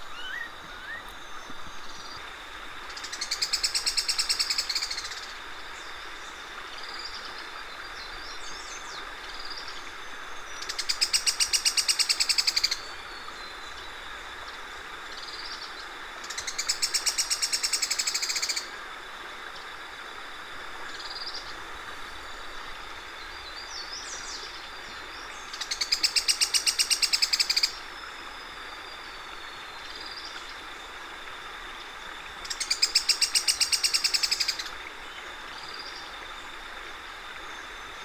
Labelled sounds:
Buff-browed Foliage-gleaner (Syndactyla rufosuperciliata)
- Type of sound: song